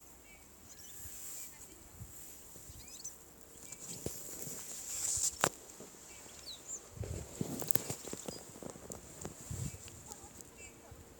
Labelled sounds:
European Goldfinch (Carduelis carduelis)
- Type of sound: call, flight call
- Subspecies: carduelis
- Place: Katowice Voivodeship (near Katowice), Katowice, Województwo Śląskie, Poland
- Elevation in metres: 280
- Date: 2023-12-04 11:35
- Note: University campus, mixed flock of finches. About -3 degrees, 30cm snow cover, sunny